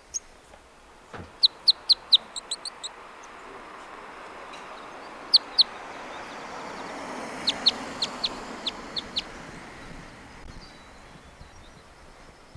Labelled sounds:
Red Crossbill (Loxia curvirostra)